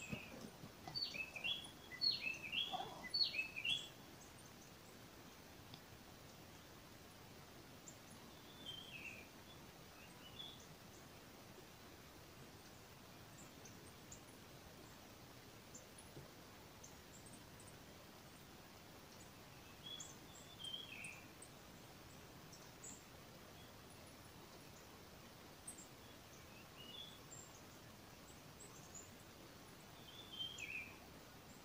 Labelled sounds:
Grey-breasted Wood Wren (Henicorhina leucophrys)
- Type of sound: song